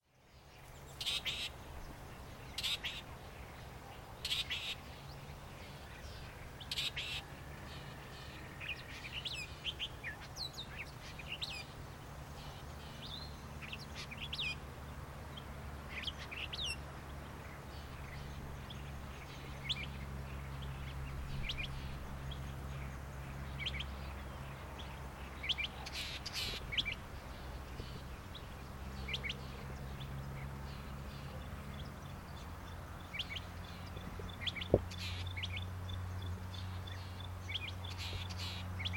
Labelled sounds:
Southern Fiscal (Lanius collaris)
- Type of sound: call, song
- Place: Mbombela (near White River), Ehlanzeni, Mpumalanga, South Africa
- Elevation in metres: 900
- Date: 2017-03-27 08:00
- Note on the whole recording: Calling then singing from low acacia on rank, scrubby bank